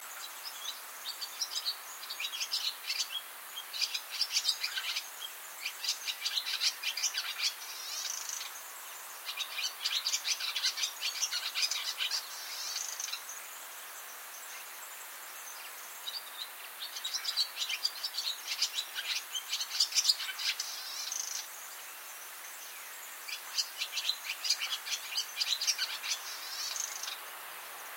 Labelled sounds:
Barn Swallow (Hirundo rustica)
- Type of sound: Song
- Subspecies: rustica
- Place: Fontenebro, Collado Villalba, Madrid, Spain
- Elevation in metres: 980
- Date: 2009-06-24